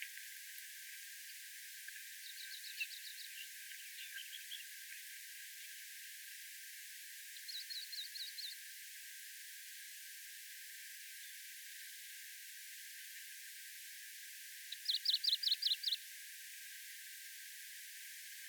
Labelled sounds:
Sulphur-bellied Warbler (Phylloscopus griseolus)
- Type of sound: song